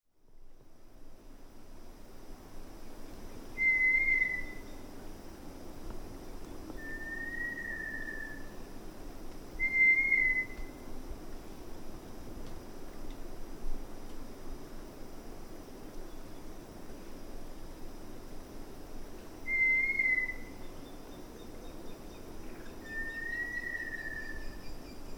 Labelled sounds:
Little Tinamou (Crypturellus soui)
- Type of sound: song
- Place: Vda/ Zarzal, Mocoa, Putumayo, Colombia
- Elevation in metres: 800
- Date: 2016-07-19 08:00
- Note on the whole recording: 2 birds responding one to each other